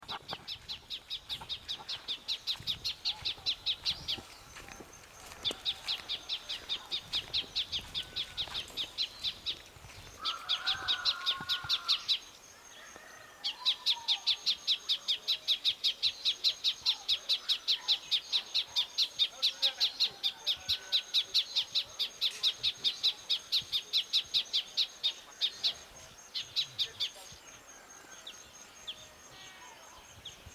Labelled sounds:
Amethyst Sunbird (Chalcomitra amethystina)
- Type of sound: call
- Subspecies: kirkii
- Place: Magunga, Homa Bay, Kenya
- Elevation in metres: 1400
- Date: 2016-10-31 08:00